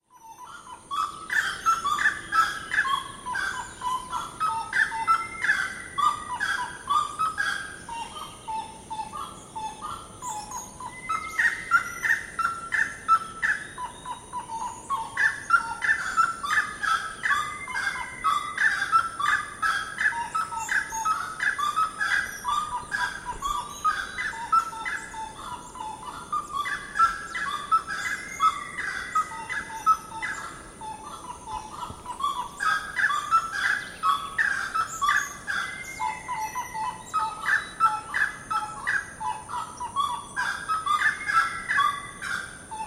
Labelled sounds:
Grey-cowled Wood Rail (Aramides cajaneus)
- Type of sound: call
- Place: Hacienda Baru, Dominical, Costa Rica
- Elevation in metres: 10
- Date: 2015-07-31 06:00